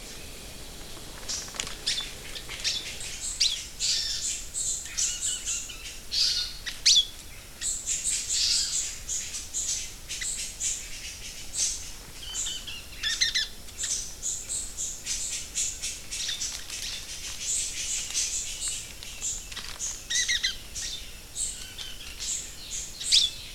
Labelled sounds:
Unicolored Antwren (Myrmotherula unicolor)
- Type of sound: call
- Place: Itapoá - Volta Velha, Santa Catarina, Brazil
- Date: 2004-08-09 09:15
- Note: ID certainty 100%. (Archiv. tape 333 side B track 17 seq. A)